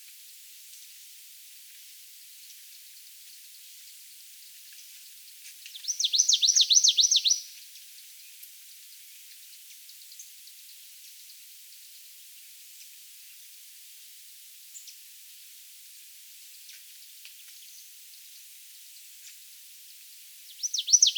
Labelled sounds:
Hooded Yellowthroat (Geothlypis nelsoni)
- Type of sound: song
- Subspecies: karlenae
- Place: Parque las maravillas, Ciudad de México, Mexico
- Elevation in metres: 3000
- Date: 2020-07-25 07:30